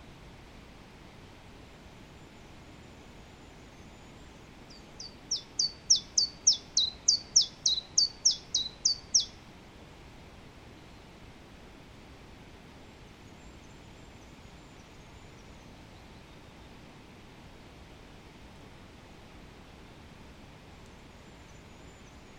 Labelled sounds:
Common Chiffchaff (Phylloscopus collybita)
- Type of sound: song